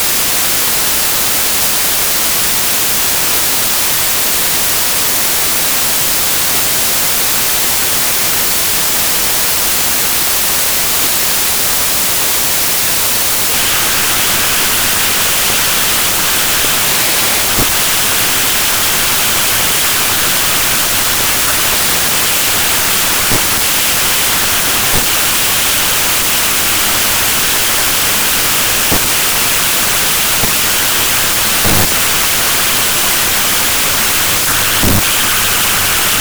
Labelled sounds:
Leptophyes boscii
- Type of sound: calling song
- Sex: male
- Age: adult
- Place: Verona, Mt. Baldo, Italy
- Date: 1981-07-10
- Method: studio recording
- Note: Filename: lebo8117_250.wav; light: position-detection lamp; tape no.: R81-2; unbeklebt; Mikroentfernung 7 cm